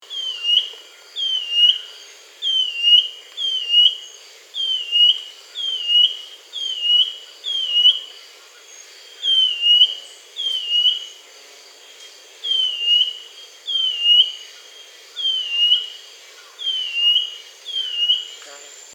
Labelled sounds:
Cinereous Mourner (Laniocera hypopyrra)
- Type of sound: song
- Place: Cristalino Jungle Lodge, MT, Brazil
- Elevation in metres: 250
- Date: 2009-09-15 06:00